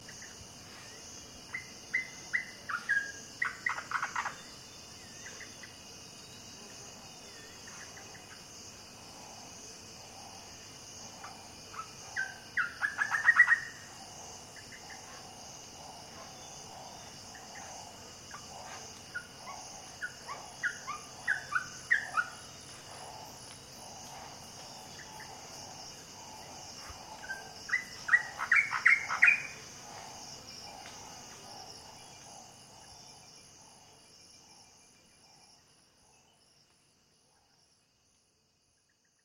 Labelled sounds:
Western Nicator (Nicator chloris)
- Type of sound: song
- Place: Parc National d'Azagny, Ivory Coast
- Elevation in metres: 10
- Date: 2017-04-30 07:30